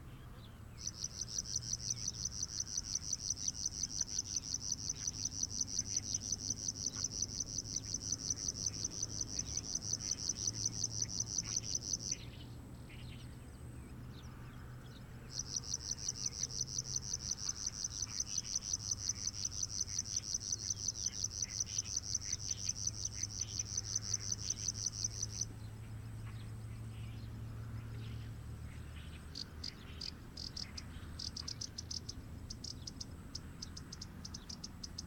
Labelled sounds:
Delicate Prinia (Prinia lepida)
- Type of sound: song